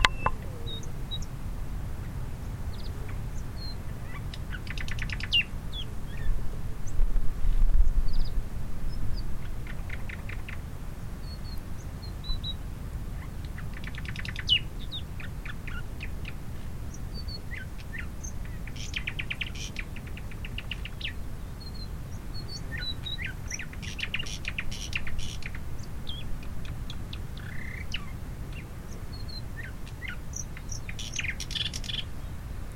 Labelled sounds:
Thrush Nightingale (Luscinia luscinia)
- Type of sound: song
- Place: Cape Andreas, Cyprus
- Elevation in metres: 20
- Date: 2012-04-25 06:00